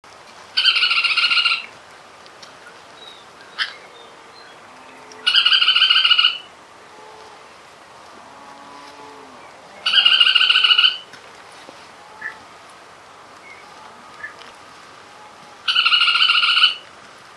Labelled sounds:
White-eyed Foliage-gleaner (Automolus leucophthalmus)
- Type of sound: song
- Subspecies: sulphurascens
- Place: Silvânia, Goiás, Floresta Nacional de Silvânia., Brazil
- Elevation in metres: 950
- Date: 2018-07-05 07:28